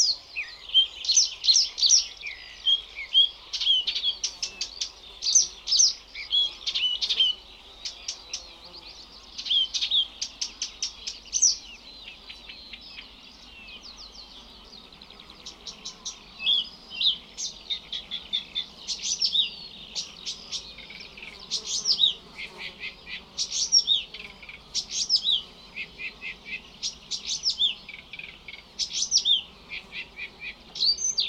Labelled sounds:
Blyth's Reed Warbler (Acrocephalus dumetorum)
- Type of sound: song